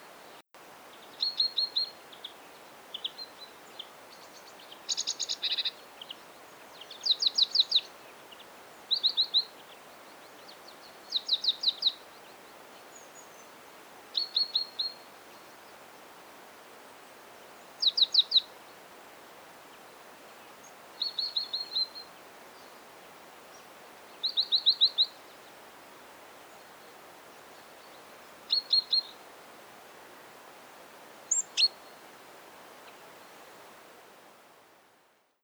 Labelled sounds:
Great Tit (Parus major)